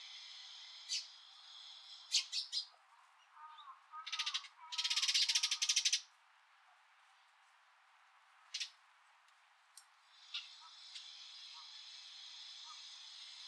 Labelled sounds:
Eurasian Tree Sparrow (Passer montanus)